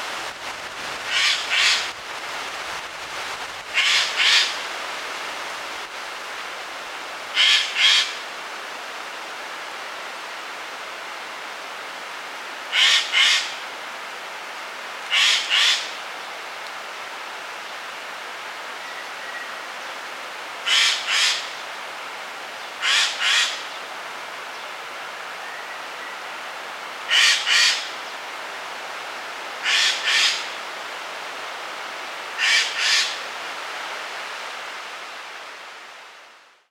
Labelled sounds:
Eurasian Jay (Garrulus glandarius)
- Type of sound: song